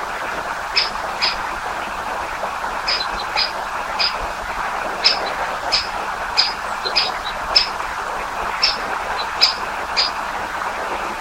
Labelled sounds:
Great Spotted Woodpecker (Dendrocopos major)
- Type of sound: call